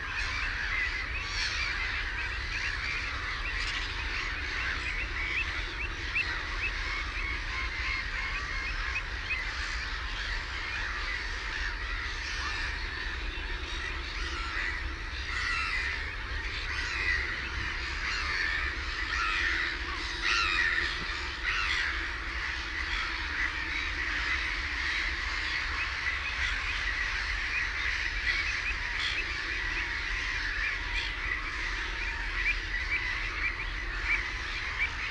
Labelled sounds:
Black-headed Gull (Chroicocephalus ridibundus)